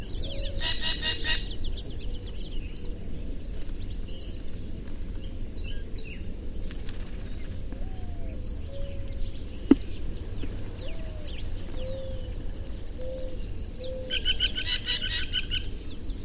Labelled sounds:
Green Jay (Cyanocorax luxuosus)
- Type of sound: call
- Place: General Bravo, Nuevo León, Mexico
- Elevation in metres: 260
- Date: 2017-07-17 11:30